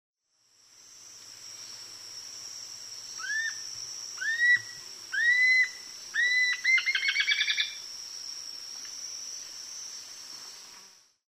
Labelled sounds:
Bronzy Jacamar (Galbula leucogastra)